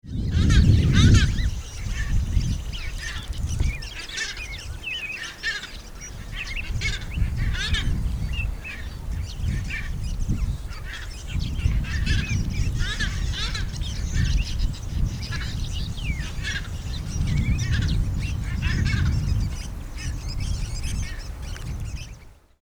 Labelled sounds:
White-bellied Bustard (Eupodotis senegalensis)
- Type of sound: call
- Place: Soda Plain, Ethiopia
- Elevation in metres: 1500
- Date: 2013-05-22 15:00
- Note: 2-3 Individuals. Recorded on a stereo mic